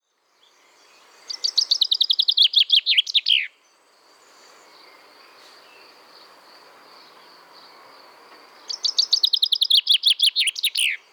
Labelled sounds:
Common Chaffinch (Fringilla coelebs)
- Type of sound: song
- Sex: male
- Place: Hägendorf, Olten, Solothurn, Switzerland
- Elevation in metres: 500
- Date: 2016-06-06 19:00